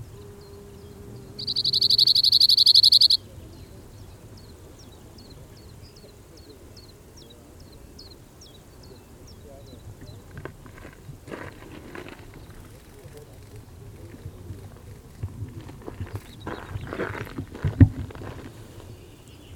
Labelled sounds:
Cirl Bunting (Emberiza cirlus)
- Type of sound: song